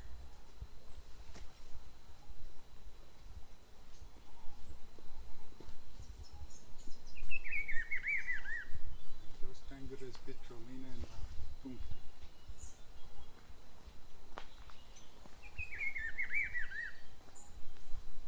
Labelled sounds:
Black-billed Peppershrike (Cyclarhis nigrirostris)
- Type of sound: song